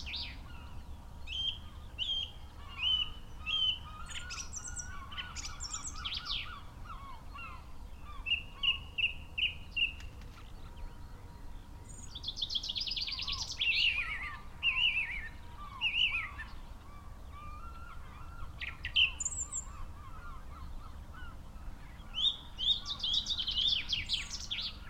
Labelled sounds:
Common Chaffinch (Fringilla coelebs)